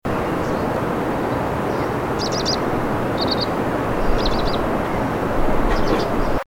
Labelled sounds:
Wallcreeper (Tichodroma muraria)
- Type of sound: call
- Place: c1.7km SE of Rilong, Sichuan, China
- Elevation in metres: 3450
- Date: 2012-06-01 15:40